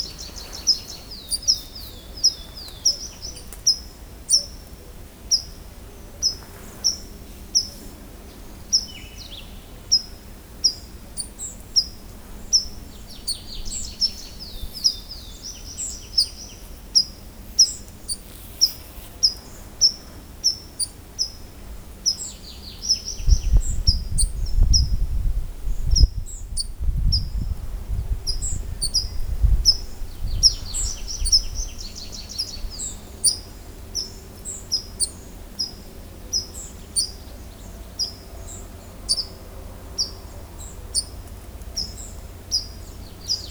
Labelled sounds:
Tree Pipit (Anthus trivialis)